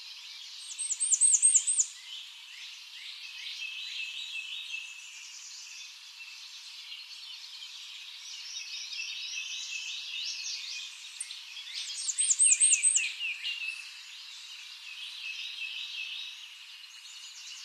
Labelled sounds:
Cape May Warbler (Setophaga tigrina)
- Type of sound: song